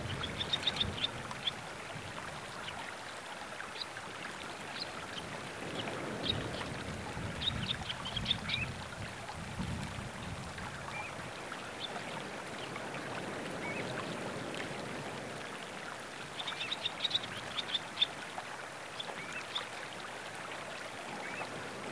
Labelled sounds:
Purple Sandpiper (Calidris maritima)
- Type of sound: Call
- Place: Hotellneset, Longyearbyen, Norway
- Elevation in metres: 5
- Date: 2012-08-12 14:00
- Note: H4n Internal mics